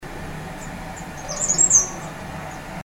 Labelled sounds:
Southern Double-collared Sunbird (Cinnyris chalybeus)
- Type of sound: song
- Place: Addo Elephant National Park, South Africa
- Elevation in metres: 500
- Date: 2007-06-10 08:00